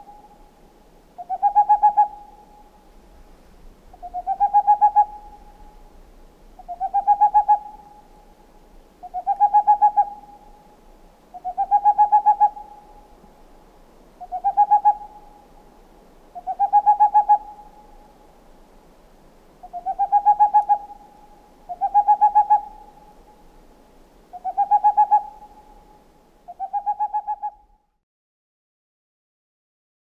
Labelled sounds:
Boreal Owl (Aegolius funereus)
- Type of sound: song